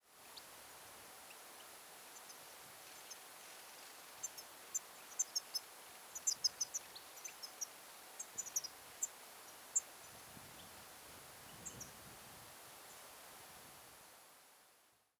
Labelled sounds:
European Goldfinch (Carduelis carduelis)
- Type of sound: flight call
- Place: Schlappinerjoch, Gargellen, Bez. Bludenz, Vorarlberg, Austria
- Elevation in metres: 2200
- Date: 2021-10-25 09:30